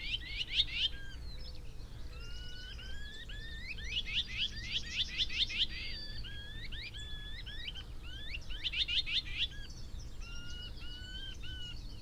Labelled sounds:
Common Whitethroat (Curruca communis)
- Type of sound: song